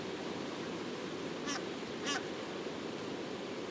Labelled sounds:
Egyptian Goose (Alopochen aegyptiaca)
- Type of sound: nocturnal flight call
- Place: Goeree-Overflakkee (near Ooltgensplaat), Goeree-Overflakkee, Zuid-Holland, Netherlands
- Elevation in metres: 0
- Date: 2020-10-16 02:01